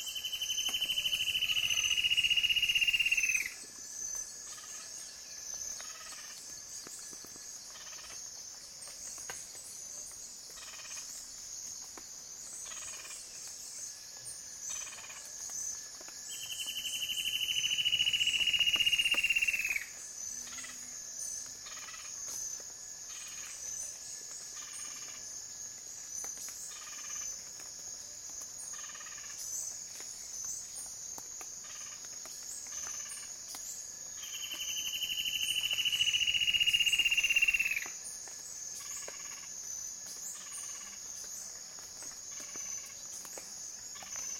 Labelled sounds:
White-browed Antbird (Myrmoborus leucophrys)
- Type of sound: song